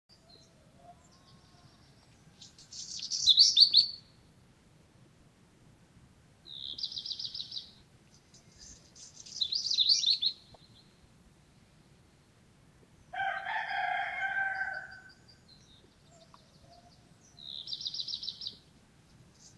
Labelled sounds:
Black Redstart (Phoenicurus ochruros)
- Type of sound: song
- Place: Oder-Spree (near Storkow (Mark)), Brandenburg, Germany
- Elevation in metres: 40
- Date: 2019-07-06 04:20